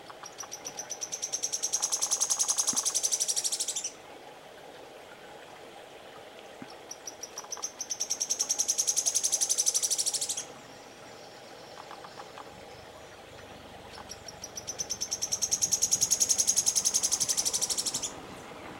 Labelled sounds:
Sharp-tailed Streamcreeper (Lochmias nematura)
- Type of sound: song
- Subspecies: nematura
- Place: Rio Bonito de Baixo - Nova Friburgo - RJ, Brazil
- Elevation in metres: 850
- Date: 2015-08-30 07:00
- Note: near water